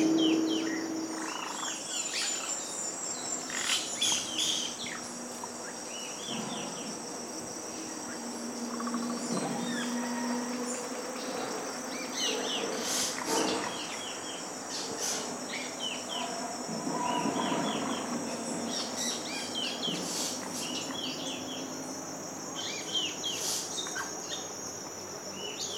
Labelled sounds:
Yellow-rumped Cacique (Cacicus cela)